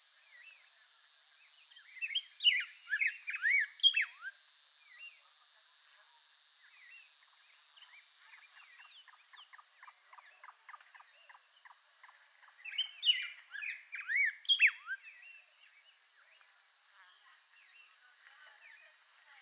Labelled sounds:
Yellow Grosbeak (Pheucticus chrysopeplus)